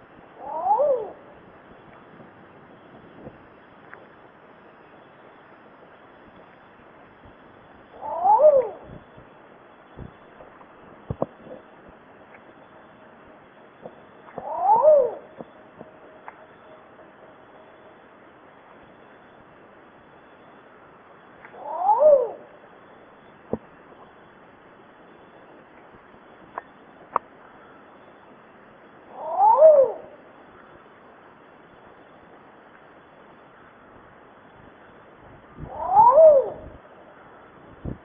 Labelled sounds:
Long-tailed Potoo (Nyctibius aethereus)
- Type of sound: song